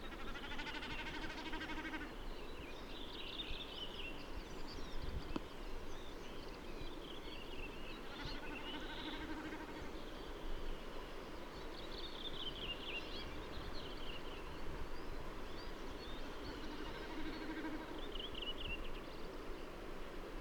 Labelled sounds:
Common Snipe (Gallinago gallinago)